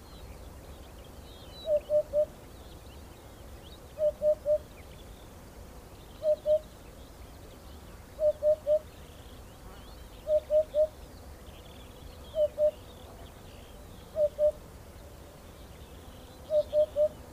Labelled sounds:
Eurasian Hoopoe (Upupa epops)
- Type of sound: song